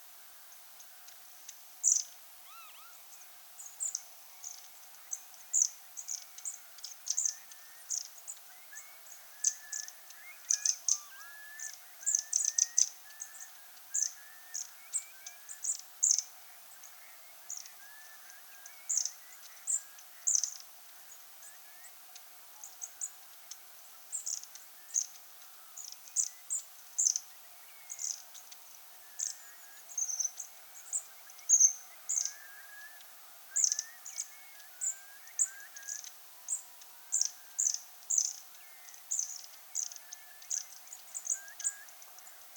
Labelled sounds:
Long-tailed Tit (Aegithalos caudatus)
- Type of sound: call